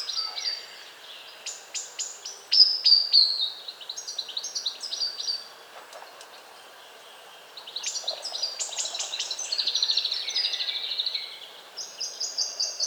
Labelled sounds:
North Island Robin (Petroica longipes)
- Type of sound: song